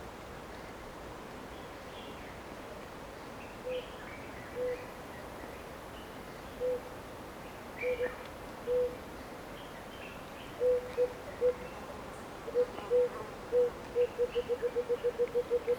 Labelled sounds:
Tambourine Dove (Turtur tympanistria)
- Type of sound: song